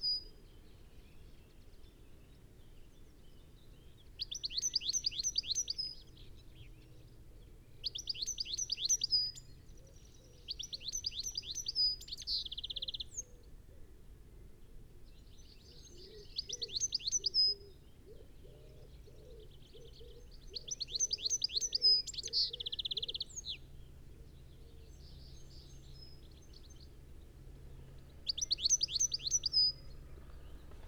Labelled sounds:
European Goldfinch (Carduelis carduelis)